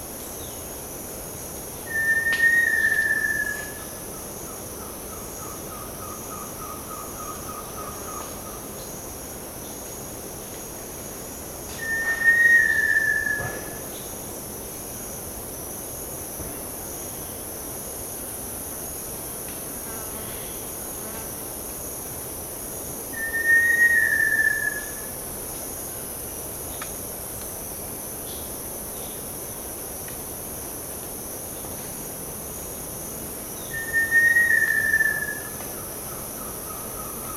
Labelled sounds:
Little Tinamou (Crypturellus soui)
- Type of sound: song